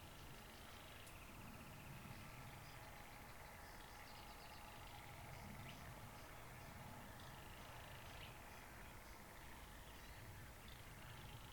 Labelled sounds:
Baillon's Crake (Zapornia pusilla)
- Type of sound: song